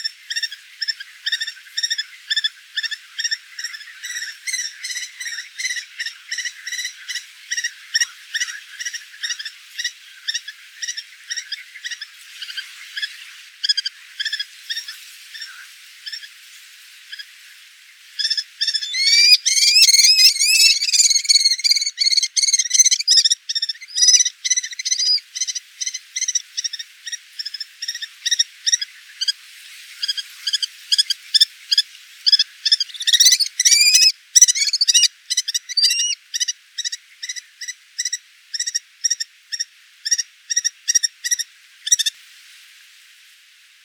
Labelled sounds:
Red-footed Falcon (Falco vespertinus)
- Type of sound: call